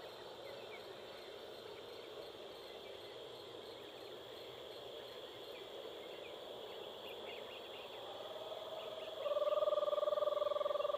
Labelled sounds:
Eastern Screech Owl (Megascops asio)
- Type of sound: song